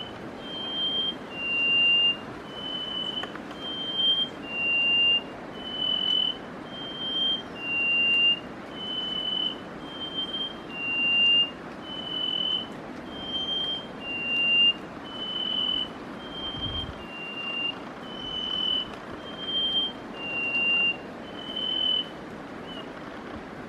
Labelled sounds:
Chestnut-breasted Wren (Cyphorhinus thoracicus)